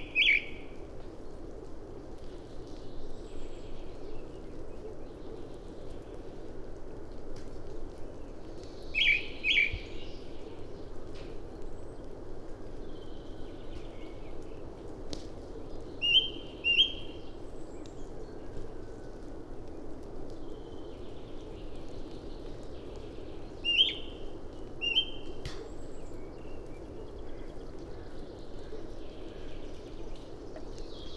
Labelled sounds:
Ring Ouzel (Turdus torquatus)
- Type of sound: song